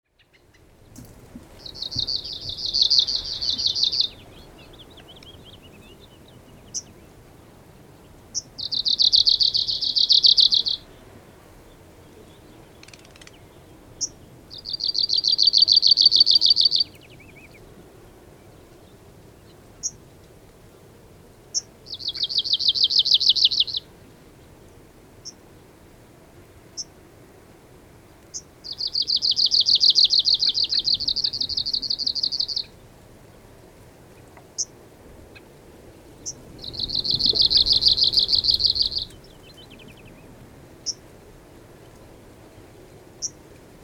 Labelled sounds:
Arctic Warbler (Phylloscopus borealis)
- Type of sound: call, song
- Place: Shakhtyorskiy, Anadyrskiy rayon, Chukotskiy, Russian Federation
- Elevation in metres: 100
- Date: 2017-06-21 12:30